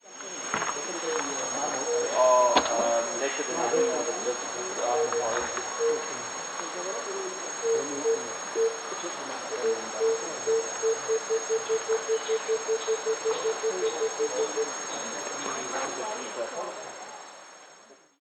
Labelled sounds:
Tambourine Dove (Turtur tympanistria)
- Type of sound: song
- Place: Harenna Forest, Oromia, Ethiopia
- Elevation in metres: 1600
- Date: 2018-12-02 13:27
- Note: High-pitched whine throughout is some sort of insect